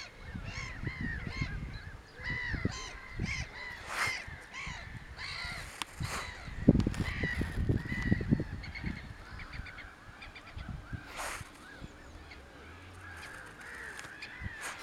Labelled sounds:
Black-headed Gull (Chroicocephalus ridibundus)